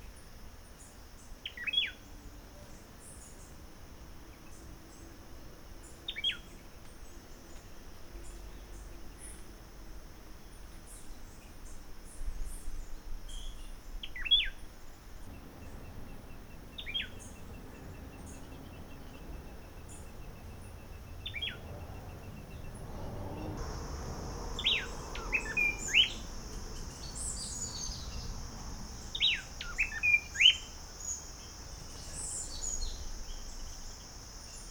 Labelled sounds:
Grey-breasted Wood Wren (Henicorhina leucophrys)
- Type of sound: song